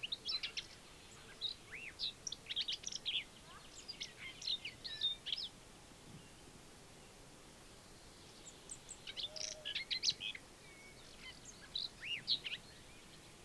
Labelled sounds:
Common Whitethroat (Curruca communis)